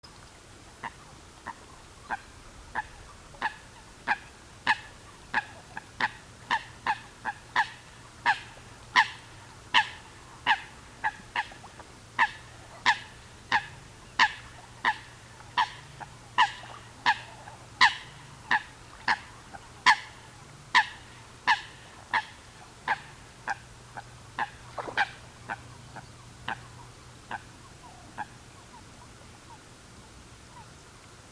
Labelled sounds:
Eurasian Coot (Fulica atra)
- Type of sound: song
- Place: Priyutnoye, Priyutnenskiy rayon, Respublika Kalmykiya, Russian Federation
- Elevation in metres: 20
- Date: 2017-04-14 02:30